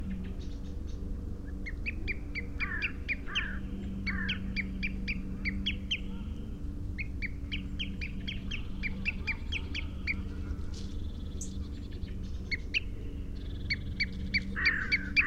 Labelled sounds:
Common Redshank (Tringa totanus)
- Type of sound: call
- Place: Ireland (near Cobh), Cork, County Cork, Ireland
- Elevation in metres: 0
- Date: 2021-01-23 16:30